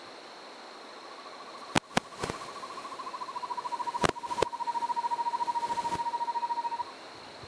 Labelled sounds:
Asian Barred Owlet (Glaucidium cuculoides)
- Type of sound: song
- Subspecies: bruegeli
- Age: adult
- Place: Ban Luang, Chom Thong District, Chiang Mai, Thailand
- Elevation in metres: 650
- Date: 2024-02-27 05:00